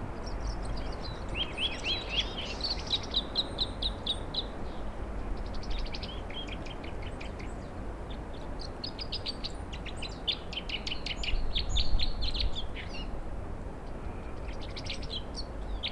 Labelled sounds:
Two-barred Crossbill (Loxia leucoptera)
- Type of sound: song